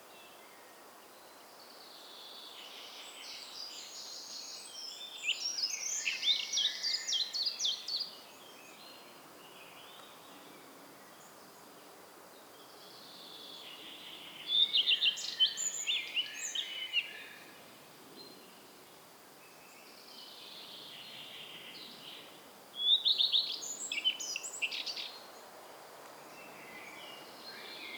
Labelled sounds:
Common Redstart (Phoenicurus phoenicurus)
- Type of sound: song